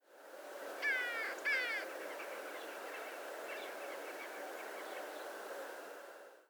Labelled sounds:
Western Jackdaw (Coloeus monedula)
- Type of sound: flight call
- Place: Tychy Hetmańska (near Tychy), Tychy, śląskie, Poland
- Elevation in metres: 260
- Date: 2020-02-09 07:51